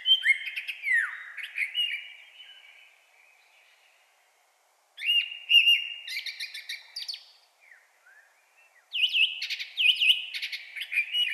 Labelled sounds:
Chinese Blackbird (Turdus mandarinus)